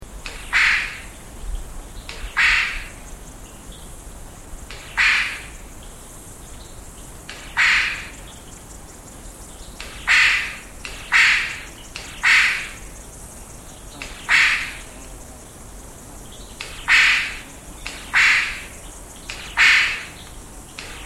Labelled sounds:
White-collared Jay (Cyanolyca viridicyanus)
- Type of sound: Scolding calls
- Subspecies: viridicyanus
- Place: Old road Cochabamba - Villa Tunari; Carrasco NP, Cochabamba, Bolivia
- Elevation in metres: 450
- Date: 1997-10-01 11:52
- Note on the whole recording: One bird calling. After playback. At 1800 m